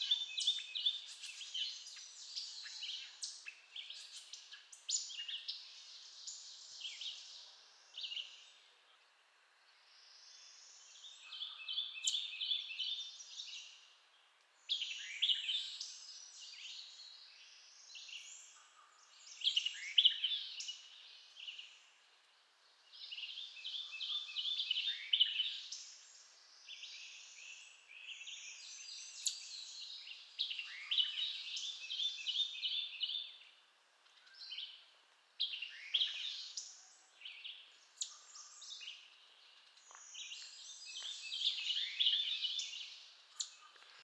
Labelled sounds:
White-eyed Vireo (Vireo griseus)
- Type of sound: song